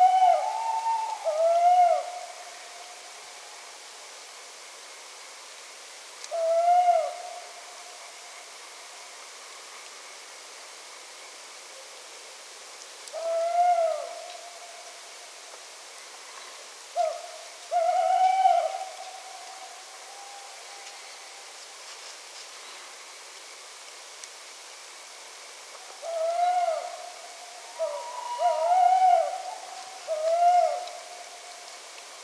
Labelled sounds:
Tawny Owl (Strix aluco)